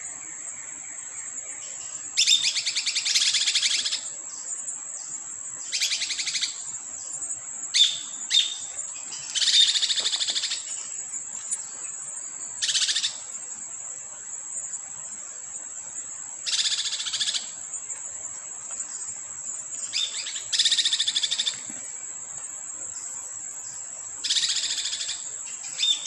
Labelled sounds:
Zeledon's Antbird (Percnostola zeledoni)
- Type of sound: call
- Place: Lower Valle de Anchicaya, off Valle del Cauca, Colombia
- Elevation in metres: 600
- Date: 2020-12-11 13:00